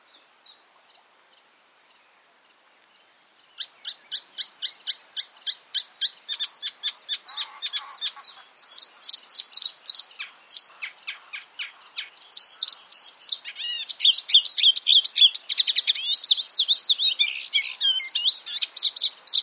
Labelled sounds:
Icterine Warbler (Hippolais icterina)
- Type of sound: song